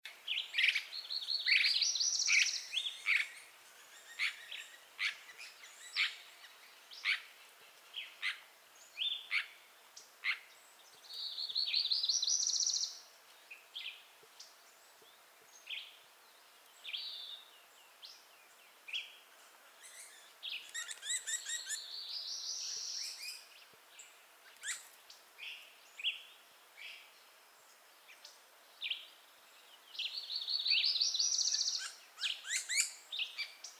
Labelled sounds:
Nutting's Flycatcher (Myiarchus nuttingi)
- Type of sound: call, interaction calls
- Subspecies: inquietus
- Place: Carretera 16--Km 196, Onavas, Sonora, Mexico
- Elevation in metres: 900
- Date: 2006-07-12 13:50